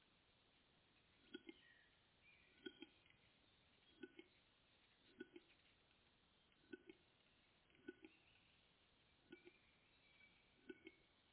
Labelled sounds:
Western Capercaillie (Tetrao urogallus)
- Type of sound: song